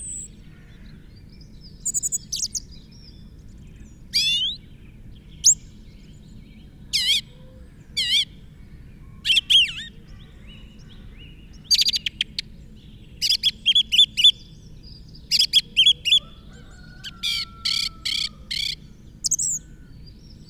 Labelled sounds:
Song Thrush (Turdus philomelos)
- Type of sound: song